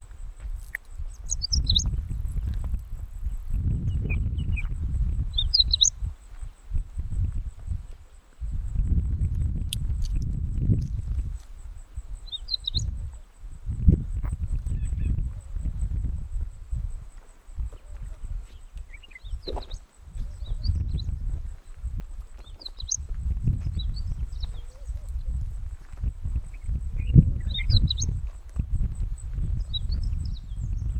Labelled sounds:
Yellow-throated Seedeater (Crithagra flavigula)
- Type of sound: song
- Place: Melka Ghebdu, Ethiopia
- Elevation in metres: 2300
- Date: 2014-02-23 16:00
- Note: 1 out of 10